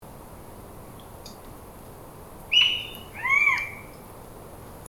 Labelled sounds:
Squirrel Cuckoo (Piaya cayana)
- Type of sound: call
- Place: Sendero Macuco, Parque Nacional Iguazú, Misiones, Argentina
- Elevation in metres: 190
- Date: 2022-07-29 11:30
- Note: about 30m away in forest canopy